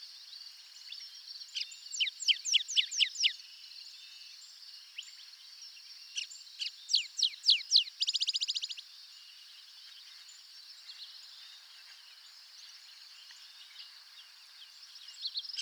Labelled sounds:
Canyon Towhee (Melozone fusca)
- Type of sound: dawn song